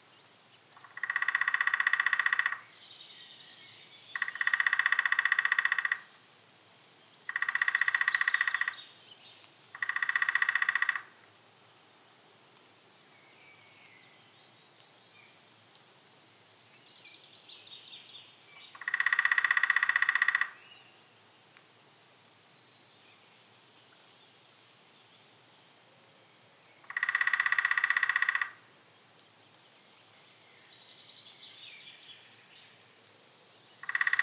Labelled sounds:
Lesser Spotted Woodpecker (Dryobates minor)
- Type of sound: drumming